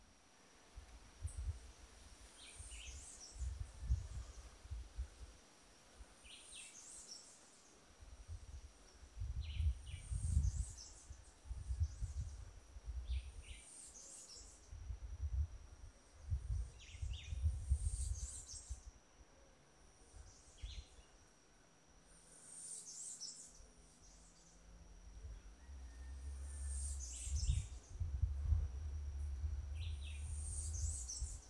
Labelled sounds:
Black-whiskered Vireo (Vireo altiloquus)
- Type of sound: song
- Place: Windwardside, Saba, Netherlands
- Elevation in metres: 420
- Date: 2013-02-22 07:30
- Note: Individual almost certainly same, singing in same location as XC215229 Volume probably slightly adjusted/increased during recording near end